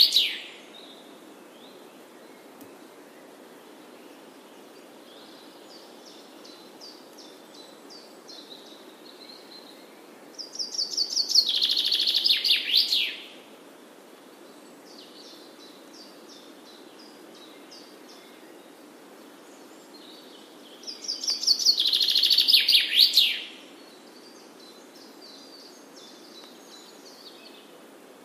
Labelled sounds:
Common Chaffinch (Fringilla coelebs)
- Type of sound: song